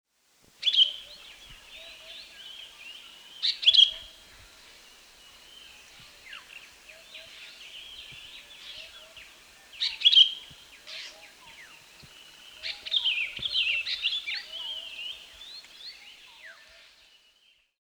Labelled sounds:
Sooty-headed Bulbul (Pycnonotus aurigaster)
- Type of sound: song
- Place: Cambodia Tmat Boey, Preah Vihear Province, Cambodia
- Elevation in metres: 100